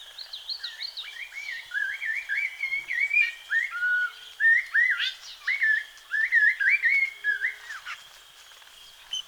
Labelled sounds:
Audubon's Oriole (Icterus graduacauda)
- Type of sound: song
- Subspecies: dickeyae
- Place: San Augustin Etla, camino al bosque, Mexico
- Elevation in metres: 1900
- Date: 2020-08-18 07:30